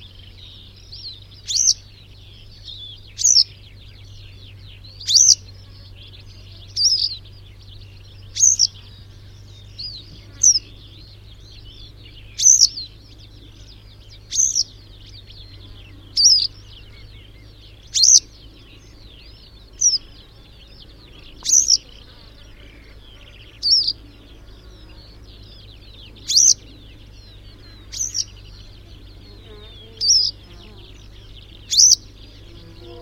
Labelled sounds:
Western Yellow Wagtail (Motacilla flava)
- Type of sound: call